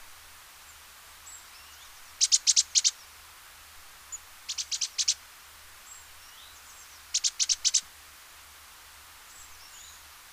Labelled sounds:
Great Tit (Parus major)